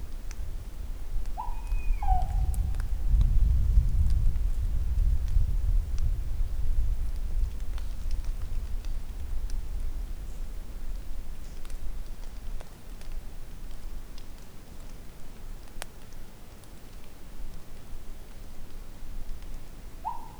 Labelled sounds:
Tawny Owl (Strix aluco)
- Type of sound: song
- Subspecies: aluco
- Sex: male
- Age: adult
- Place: Nagyoroszi, Rétság District, Nógrád County, Hungary
- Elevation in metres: 550
- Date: 2014-02-28 19:20
- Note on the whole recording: Not modified. Unusual start to the song. Mature deciduous forest